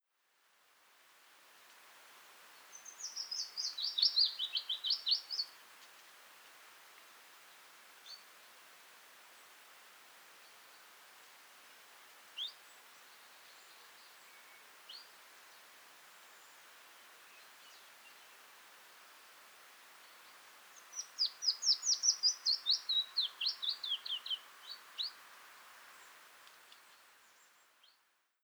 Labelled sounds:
Willow Warbler (Phylloscopus trochilus)
- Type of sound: subsong
- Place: Vaibla, Kolga-Jaani Parish, Viljandi maakond, Estonia
- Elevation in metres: 40
- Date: 2021-08-10 06:30